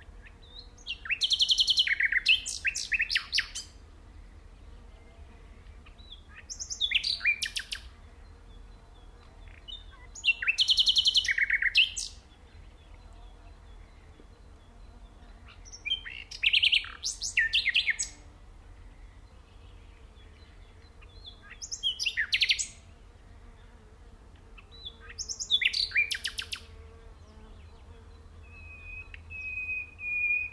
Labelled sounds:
Common Nightingale (Luscinia megarhynchos)
- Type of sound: song